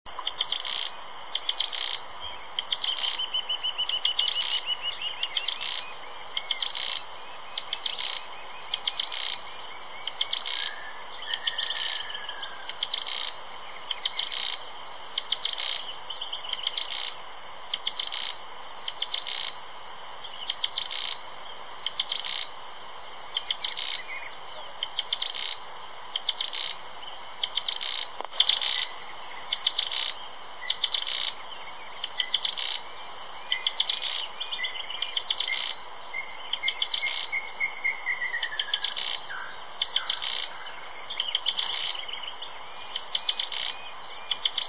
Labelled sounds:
Rufous-sided Pygmy Tyrant (Euscarthmus rufomarginatus)
- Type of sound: song
- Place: Rio das Mortes, Mato Grosso, Brazil
- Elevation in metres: 450
- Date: 2005-09-28 8:10